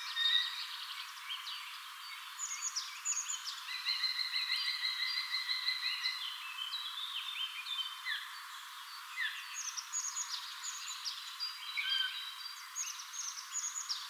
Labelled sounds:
Song Thrush (Turdus philomelos)